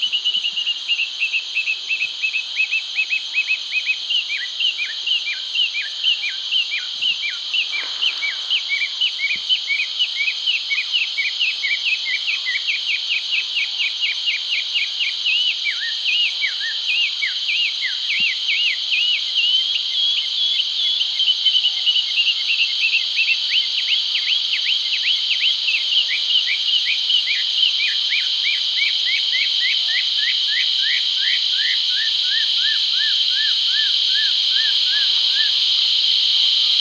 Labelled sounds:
Miombo Scrub Robin (Cercotrichas barbata)
- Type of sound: song